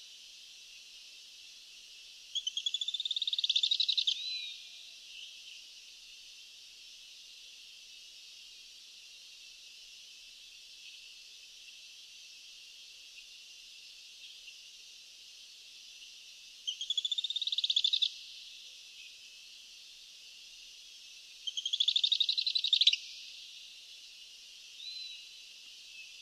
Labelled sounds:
Pale-tailed Canastero (Asthenes huancavelicae)
- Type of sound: song